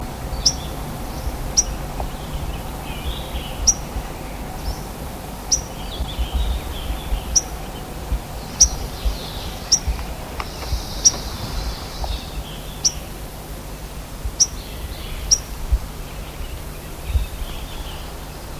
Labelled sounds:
Vinaceous Rosefinch (Carpodacus vinaceus)
- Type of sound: call
- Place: Jiuzhaigou, China
- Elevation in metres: 3050
- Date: 1995-05-26
- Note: Previously published on AVoCet as AV4931. Certainty: 100%. ID determined by: not specifically indicated; recordist normally sees birds recorded and indicates if any question; very like XC 23346. GPS: xeno-canto. metallic note